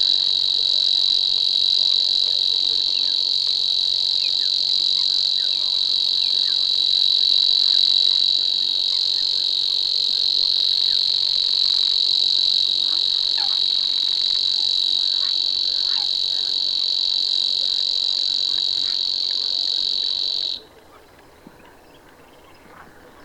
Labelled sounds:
Savi's Warbler (Locustella luscinioides)
- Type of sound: song